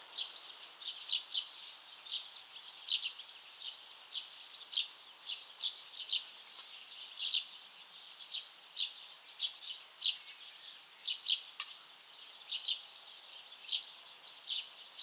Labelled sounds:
Eurasian Tree Sparrow (Passer montanus)